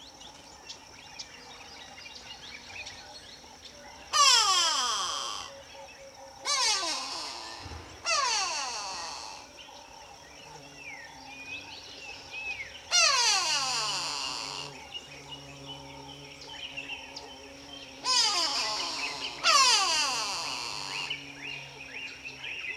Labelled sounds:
Grey Go-away-bird (Crinifer concolor)
- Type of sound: call